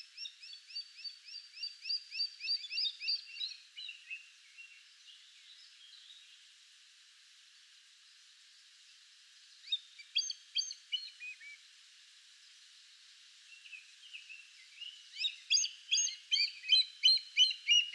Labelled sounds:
Common Black Hawk (Buteogallus anthracinus)
- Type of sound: call